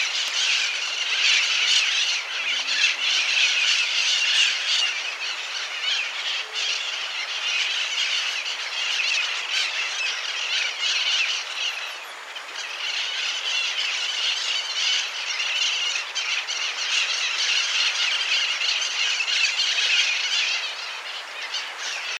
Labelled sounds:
Mitred Parakeet (Psittacara mitratus)
- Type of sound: call